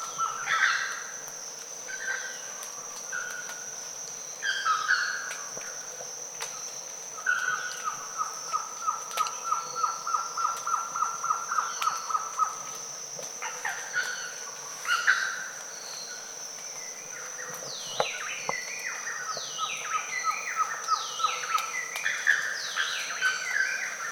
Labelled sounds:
Bare-throated Bellbird (Procnias nudicollis)
- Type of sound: call